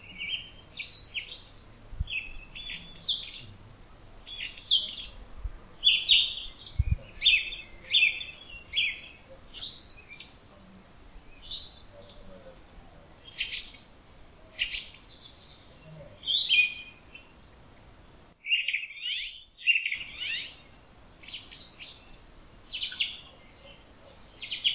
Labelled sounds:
Song Thrush (Turdus philomelos)
- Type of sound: bird
- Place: Békés, Békési, Békés County, Hungary
- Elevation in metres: 25
- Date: 2018-05-25 20:30
- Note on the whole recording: noise filtering, sex unknown